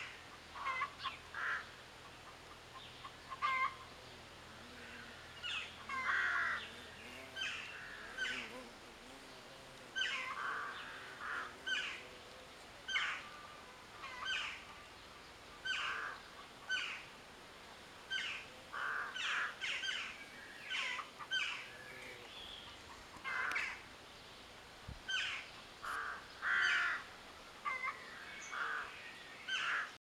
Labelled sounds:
Western Jackdaw (Coloeus monedula)
- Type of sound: call